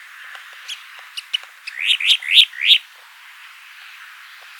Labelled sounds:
Kentish Plover (Charadrius alexandrinus)
- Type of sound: flight call
- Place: Hyères, Var, Provence-Alpes-Côte d'Azur, France
- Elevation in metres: 0
- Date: 2017-04-26 18:30